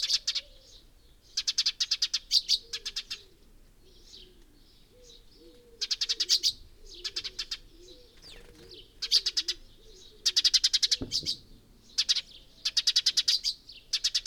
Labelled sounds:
Eurasian Tree Sparrow (Passer montanus)
- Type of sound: call